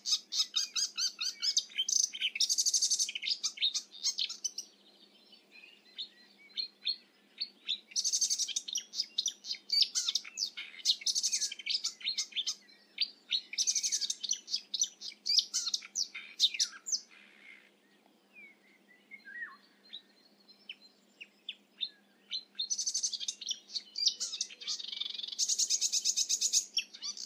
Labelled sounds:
Marsh Warbler (Acrocephalus palustris)
- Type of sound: song